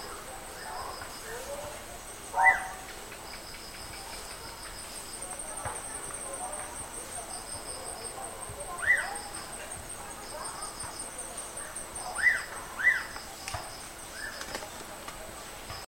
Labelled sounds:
Mantanani Scops Owl (Otus mantananensis)
- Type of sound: song